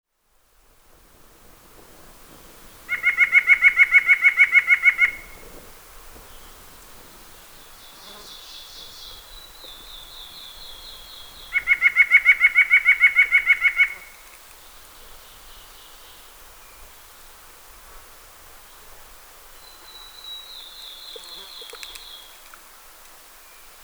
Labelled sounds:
White-breasted Nuthatch (Sitta carolinensis)
- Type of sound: canto
- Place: Pisgah NF - Max Patch Mountain, United States
- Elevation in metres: 1400
- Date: 2019-04-23 13:35